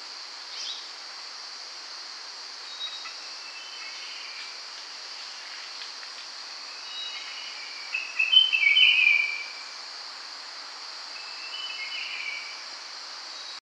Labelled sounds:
Philippine Bulbul (Hypsipetes philippinus)
- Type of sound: song